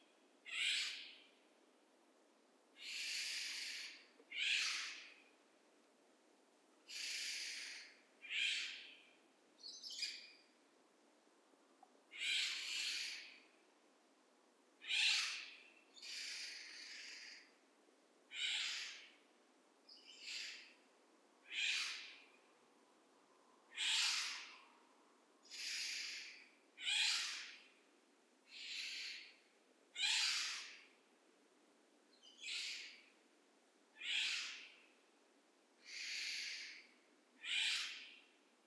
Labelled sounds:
Eurasian Golden Oriole (Oriolus oriolus)
- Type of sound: call
- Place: Oder-Spree (near Storkow), Brandenburg, Germany
- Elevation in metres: 50
- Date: 2022-08-02 07:28